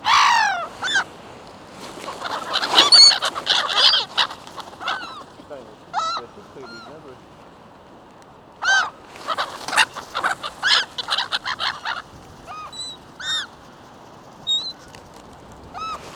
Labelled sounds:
Common Gull (Larus canus)
- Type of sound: alarm call, call, various calls while feeding
- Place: Le Touquet-Paris-Plage, Pas-de-Calais, Hauts-de-France, France
- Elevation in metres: 10
- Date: 2018-04-07 15:00